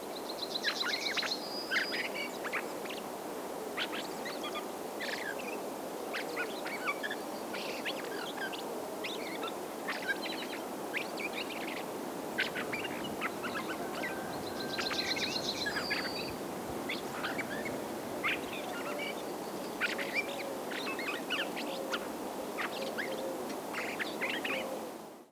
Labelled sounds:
Fieldfare (Turdus pilaris)
- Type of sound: song